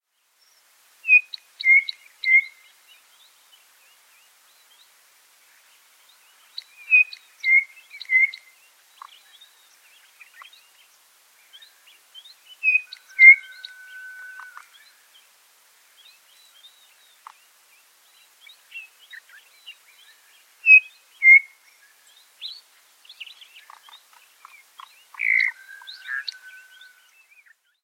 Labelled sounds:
Chinspot Batis (Batis molitor)
- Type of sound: flight call, song
- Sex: male
- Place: Fish River war graves, Bathurst district, Eastern Cape, South Africa
- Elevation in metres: 150
- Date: 2022-06-04 08:42
- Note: Calling from a tree top in fairly open bush, then flying off